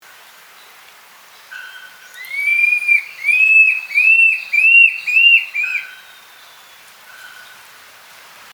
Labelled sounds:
Tufted Antshrike (Mackenziaena severa)
- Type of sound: song
- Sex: male
- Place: Teresópolis, Rio de Janeiro, Brazil
- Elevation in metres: 1200
- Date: 2017-10-19 13:30
- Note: About 20ft away in a bamboo stand in mature Atlantic rain forest